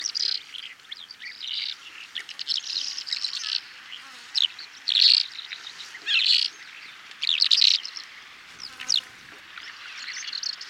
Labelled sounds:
Calandra Lark (Melanocorypha calandra)
- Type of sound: flight call
- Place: Arrondissement de Bastia (near Rogliano), Haute-Corse, Corsica, France
- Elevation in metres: 10
- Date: 2023-05-06 09:00